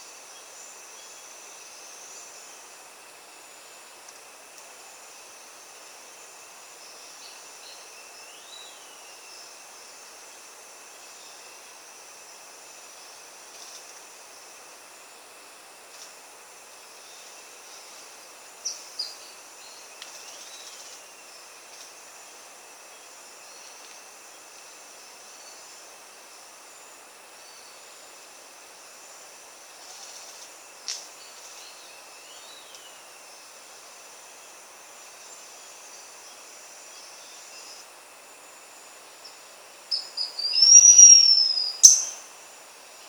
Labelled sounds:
Red-capped Manakin (Ceratopipra mentalis)
- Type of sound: call